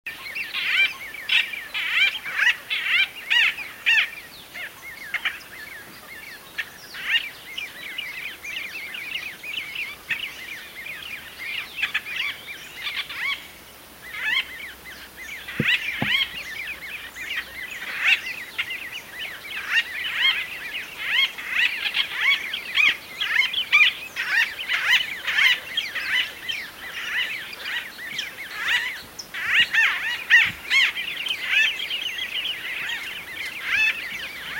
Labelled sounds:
White-fronted Bee-eater (Merops bullockoides)
- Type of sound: call
- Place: Manzini, Swaziland
- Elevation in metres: 700
- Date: 2017-10-20 09:45
- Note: Breeding colony, next to a trail